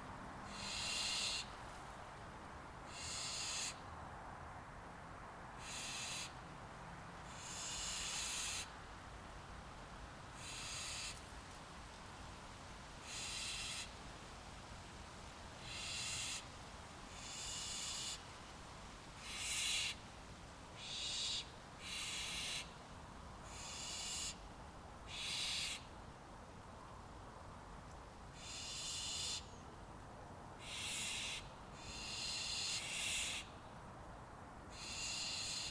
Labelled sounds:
Western Barn Owl (Tyto alba)